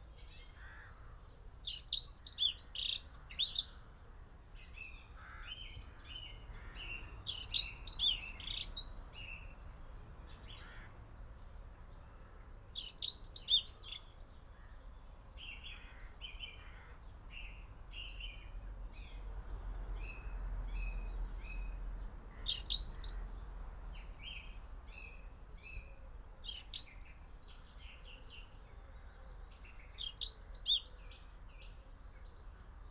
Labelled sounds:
Dunnock (Prunella modularis)